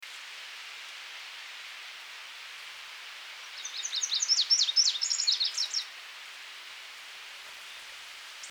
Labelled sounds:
Lazuli Bunting (Passerina amoena)
- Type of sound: song
- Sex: male
- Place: Black Canyon, Yakima County, Washington, United States
- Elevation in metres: 700
- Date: 2015-06-19 07:53